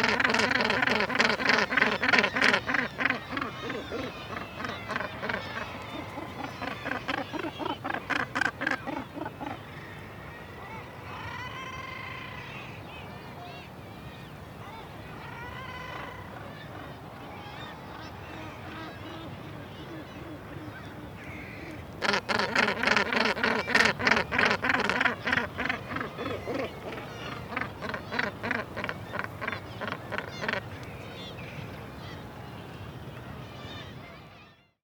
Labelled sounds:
Northern Gannet (Morus bassanus)
- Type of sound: call